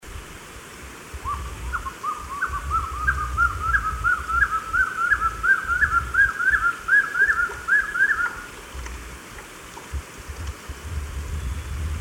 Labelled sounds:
Lyre-tailed Nightjar (Uropsalis lyra)
- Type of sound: song
- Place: Napo: km 11.6 Narupa-Loreto road, Ecuador
- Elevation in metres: 1350
- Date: 1992-10-10 21:00